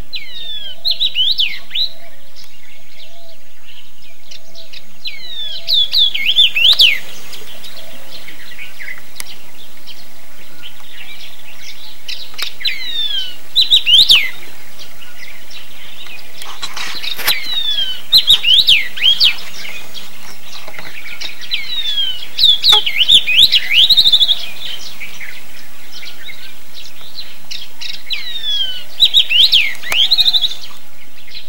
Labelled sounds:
Yellow-eyed Babbler (Chrysomma sinense)
- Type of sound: song